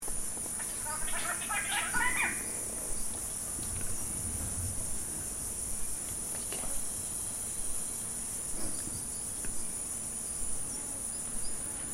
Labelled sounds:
Swamp Palm Bulbul (Thescelocichla leucopleura)
- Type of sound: song
- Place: Lobeke National Park, Gran Savanna, platform, Cameroon
- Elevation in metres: 400
- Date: 2019-03-14 16:00